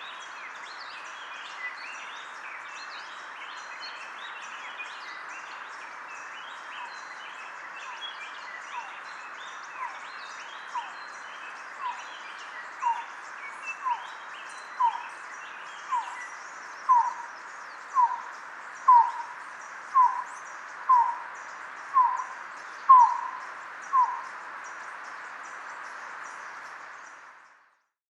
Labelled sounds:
Resplendent Quetzal (Pharomachrus mocinno)
- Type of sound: song